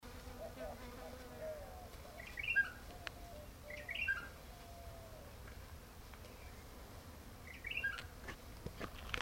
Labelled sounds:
White-bellied Wren (Uropsila leucogastra)
- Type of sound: song
- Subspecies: hawkinsi
- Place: Mame, Yoro, Honduras
- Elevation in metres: 120
- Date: 2015-06-26 08:00